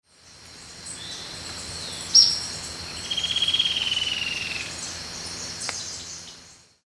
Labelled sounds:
Yellow-breasted Antwren (Herpsilochmus axillaris)
- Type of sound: song
- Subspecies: aequatorialis
- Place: Napo: 3 km NW Guagua Sumaco, Ecuador
- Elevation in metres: 1260
- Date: 2002-02-18 08:20